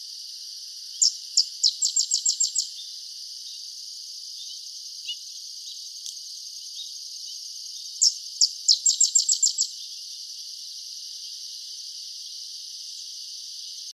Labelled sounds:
Sedge Wren (Cistothorus stellaris)
- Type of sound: song